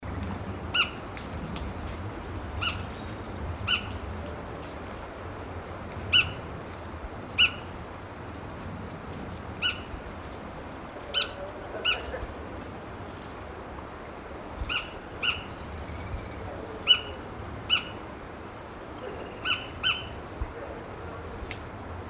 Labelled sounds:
Unicolored Tapaculo (Scytalopus unicolor)
- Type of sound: call
- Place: Bosque Cachil, Peru
- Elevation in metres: 2500
- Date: 2010-07-23 07:24
- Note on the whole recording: natural 'keep' calls